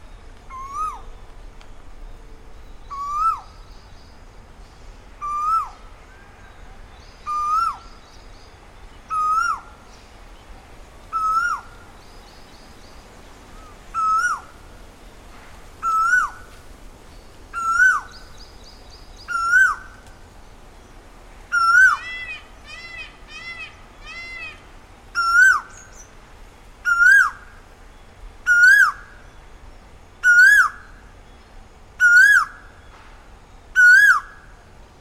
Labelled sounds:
Asian Koel (Eudynamys scolopaceus)
- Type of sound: song
- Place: ICRISAT, Telangana, India
- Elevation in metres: 550
- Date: 2019-07-16 08:30